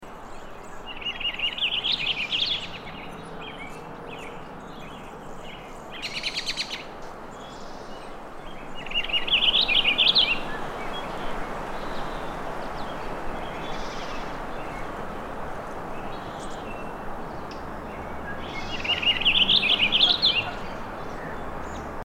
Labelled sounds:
Purple Finch (Haemorhous purpureus)